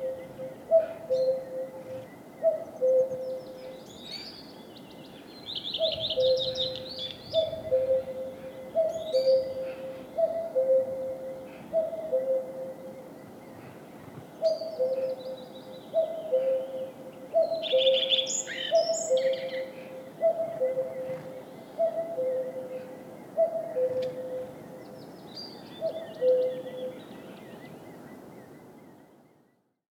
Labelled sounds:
Common Cuckoo (Cuculus canorus)
- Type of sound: song